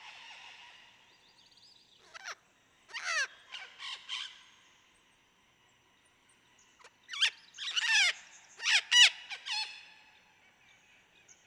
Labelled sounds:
Cuban Amazon (Amazona leucocephala)
- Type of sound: call